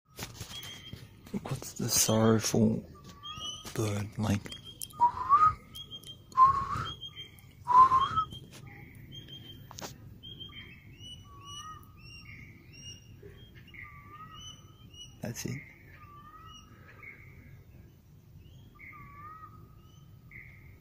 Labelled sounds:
Pacific Koel (Eudynamys orientalis)
- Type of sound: call, song
- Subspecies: cyanocephalus
- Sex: male
- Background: Wonga Pigeon (Leucosarcia melanoleuca)
- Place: Faulconbridge, Blue Mountains City Council, New South Wales, Australia
- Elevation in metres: 480
- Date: 2018-10-13 09:08
- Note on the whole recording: Original track, edited version at: XC441644. Includes my mimicry and its responses. Also has an Australian green tree frog at 0:26? Feel free to send me additions for other background subspecies or suggestions. Recorded on a deck at the back of the house at the provided coordinates, about 5-10 m above ground. This is typical dry sclerophyll forest on a ridge with eucalypts and casuarinas dominating the canopy, in different areas. There are intermittent creeks (more like ponds along the creekline as of Nov 2018) at the valley bottoms east and west about 200 m away. I have deliberately not trimmed some noises in some of my uploads as even though they don't overlap with vocalizations, trimming them reduces the time between vocalizations, which results in lost important information. Feel free to send me additions for background species or suggestions for my recordings, or upload your edited version of the recording, linking to the original and letting me know. My recording device is a smart phone, a Xiaomi Redmi Note 4X